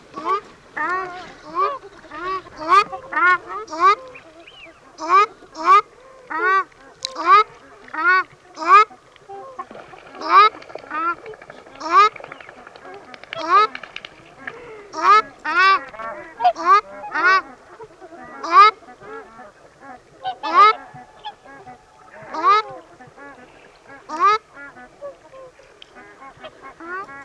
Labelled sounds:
Ruddy Shelduck (Tadorna ferruginea)
- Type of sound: alarm call
- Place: Tudevtei, Zavkhan, Mongolia
- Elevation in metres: 1700
- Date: 2022-09-07 08:00